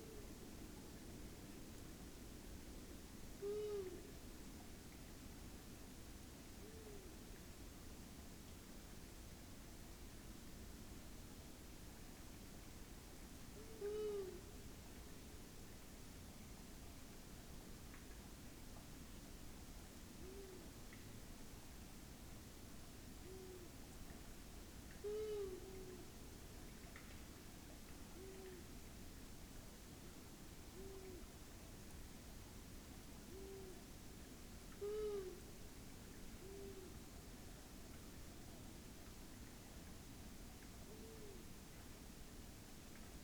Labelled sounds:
Long-eared Owl (Asio otus)